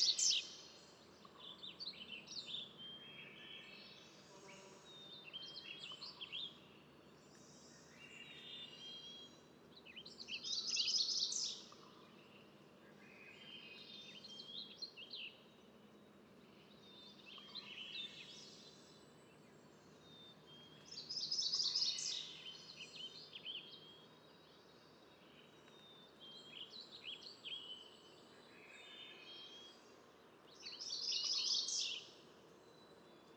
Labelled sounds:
MacGillivray's Warbler (Geothlypis tolmiei)
- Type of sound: song